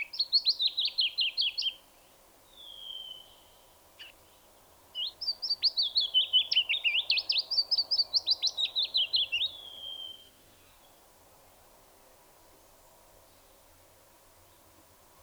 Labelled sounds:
Willow Warbler (Phylloscopus trochilus)
- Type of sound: song